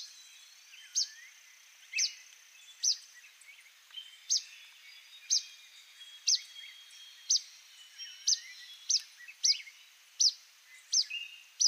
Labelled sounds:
Yellow-bellied Flycatcher (Empidonax flaviventris)
- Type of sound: call